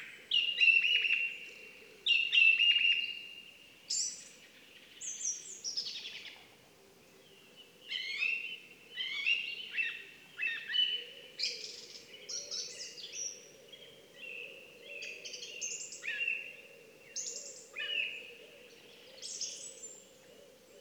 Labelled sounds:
Song Thrush (Turdus philomelos)
- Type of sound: song